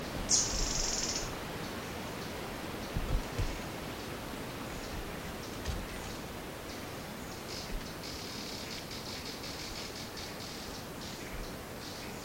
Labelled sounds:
Cinnamon Flycatcher (Pyrrhomyias cinnamomeus)
- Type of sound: song
- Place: Soatá, Alto Onzaga, Santander, Colombia
- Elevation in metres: 2500
- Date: 2005-10-02 8:55